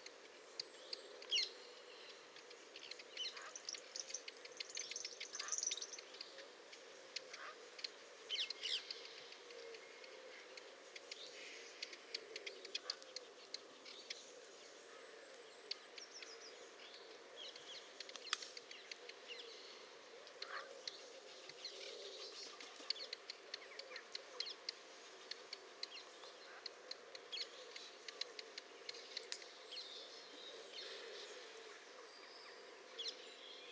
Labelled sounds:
Common Grasshopper Warbler (Locustella naevia)